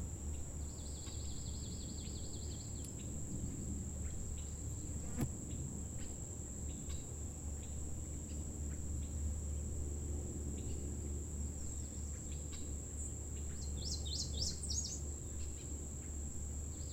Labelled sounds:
American Yellow Warbler (Setophaga aestiva)
- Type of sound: song